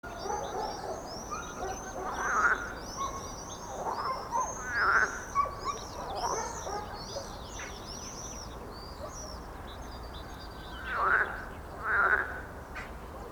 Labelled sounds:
Common Swift (Apus apus)
- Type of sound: flight call
- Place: Cheboksary, Gorod Cheboksary, Chuvashia, Russian Federation
- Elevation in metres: 150
- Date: 2020-04-21 08:00